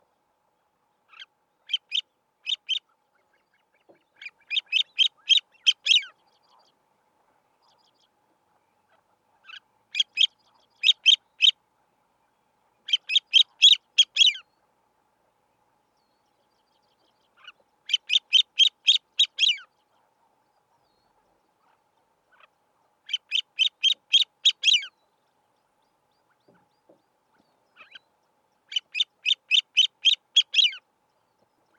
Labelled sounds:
Grey-winged Francolin (Scleroptila afra)
- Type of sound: call
- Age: adult
- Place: Makana Local Municipality (near Grahamstown), Western District, Eastern Cape, South Africa
- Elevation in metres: 600
- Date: 2020-12-25 07:00
- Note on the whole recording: Bird seen calling from the top of a termite mound in the early morning in summer